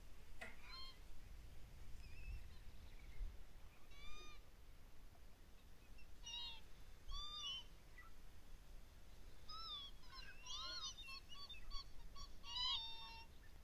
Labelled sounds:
Northern Lapwing (Vanellus vanellus)
- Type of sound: alarm call
- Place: Vila Franca de Xira, Vila Franca de Xira, Lisbon, Portugal
- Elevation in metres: 0
- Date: 2020-09-04 16:00
- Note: Alarm! (Circus aeruginosus) flying in the area